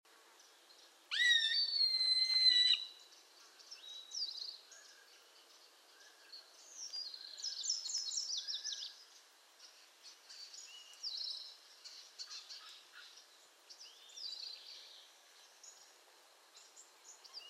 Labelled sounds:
Grey Hawk (Buteo plagiatus)
- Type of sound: call
- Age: juvenile
- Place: San Bernardino National Wildlife Refuge, Cochise County, Arizona, United States
- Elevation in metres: 1100
- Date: 2020-08-21 07:49
- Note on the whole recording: calls of fledged juvenile, probably dependent; calls were perched through 1:27, then two in flight, two perched, one in flight, and two perched; another bird in the background; interval shortened at 2:43, after which three more calls in flight